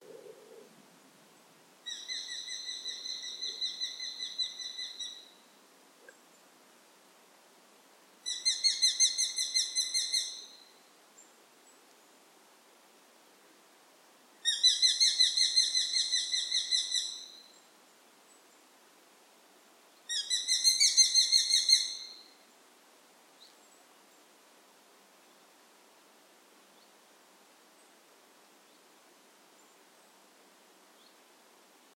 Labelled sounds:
Eurasian Hobby (Falco subbuteo)
- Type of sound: alarm call
- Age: adult
- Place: Bludesch (near Schlins), Feldkirch, Vorarlberg, Austria
- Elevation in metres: 600
- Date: 2019-08-11 09:30
- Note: adult attacks Sparrowhawk (Accipiter nisus, female adult) flying very close to a nest with an almost fledged juvenile, the Sparrowhawk has two fledged (and begging) juveniles just 200m from the nest of the Hobby, so I guess they know each other